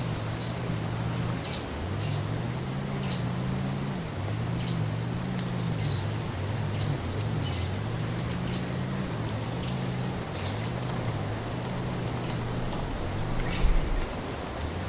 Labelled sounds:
Sooty-fronted Spinetail (Synallaxis frontalis)
- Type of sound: song